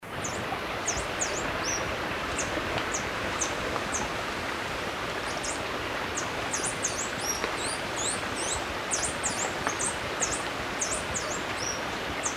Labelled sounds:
White-tipped Sicklebill (Eutoxeres aquila)
- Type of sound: song
- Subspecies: aquila
- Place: Zamora-Chinchipe: Reserva Tapichalaca, near Q. Cristopher Parson, Ecuador
- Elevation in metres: 2000
- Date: 2004-02-09 06:45